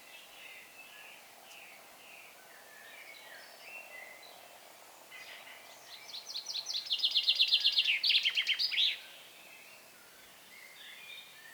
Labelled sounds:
Common Chaffinch (Fringilla coelebs)
- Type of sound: song